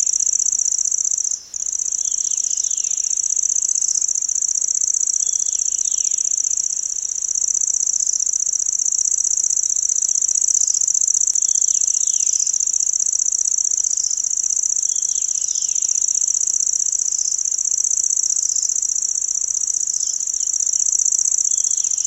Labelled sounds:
Lanceolated Warbler (Locustella lanceolata)
- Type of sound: song